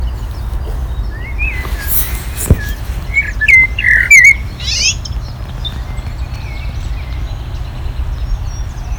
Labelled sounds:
Common Blackbird (Turdus merula)
- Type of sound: call
- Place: Groningen, Groningen, Groningen, Netherlands
- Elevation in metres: 1
- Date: 2017-04-24 14:30
- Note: It sounds like the nasal call of a carduelis carduelis. But not sure